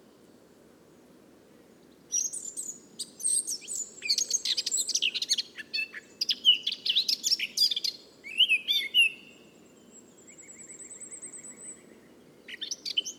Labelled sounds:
Eurasian Blackcap (Sylvia atricapilla)
- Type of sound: song